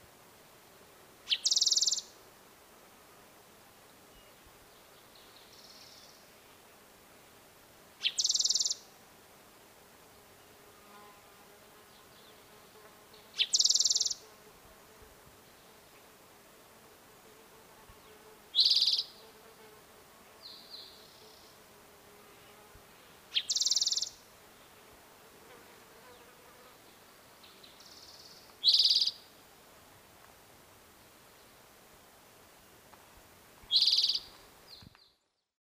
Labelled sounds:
Spotted Towhee (Pipilo maculatus)
- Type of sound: song